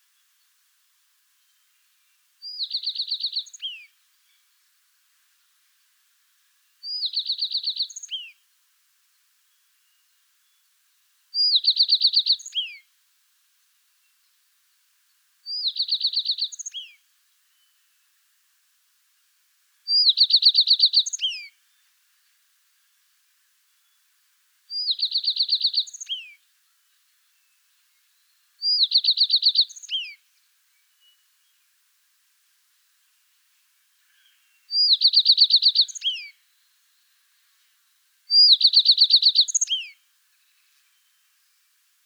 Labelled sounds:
Yellow-eyed Junco (Junco phaeonotus)
- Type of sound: song